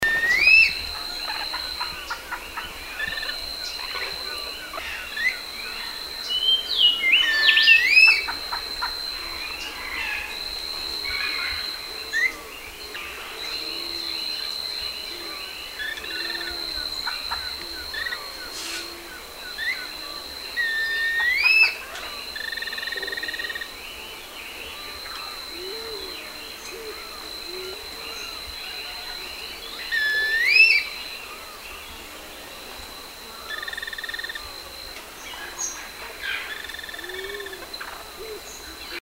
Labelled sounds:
Yucatan Flycatcher (Myiarchus yucatanensis)
- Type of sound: song
- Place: Tikal National Park, old airstrip, Peten, Guatemala
- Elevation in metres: 240
- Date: 2013-03-11 07:00
- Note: From a bird in low vine and scrub next to the old airstrip. After playback of XC126557